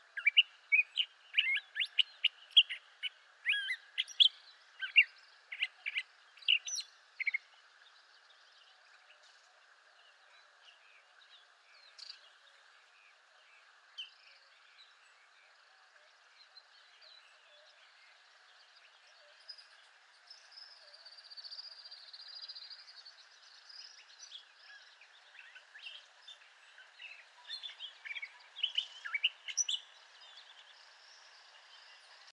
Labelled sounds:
Curve-billed Thrasher (Toxostoma curvirostre)
- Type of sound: song